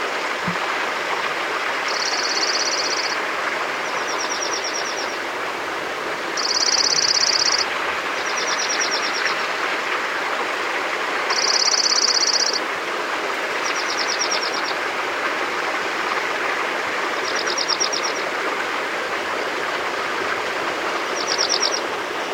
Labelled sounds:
Dark-eyed Junco (Junco hyemalis)
- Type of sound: song